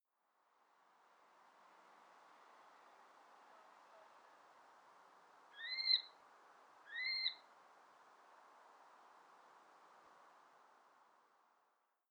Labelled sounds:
Little Grebe (Tachybaptus ruficollis)
- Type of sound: flight call
- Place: Arnhem, Arnhem, Gelderland, Netherlands
- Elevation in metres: 10
- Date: 2018-03-25 22:04